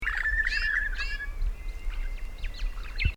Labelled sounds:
White-fronted Honeyeater (Purnella albifrons)
- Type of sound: song
- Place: W of Bourke, NSW, Australia
- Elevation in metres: 108
- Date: 2011-09-02 14:00